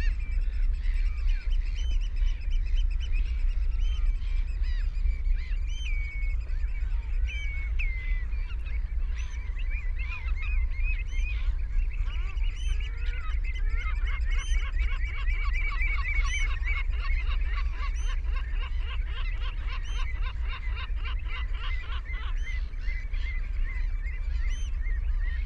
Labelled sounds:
Black-headed Gull (Chroicocephalus ridibundus)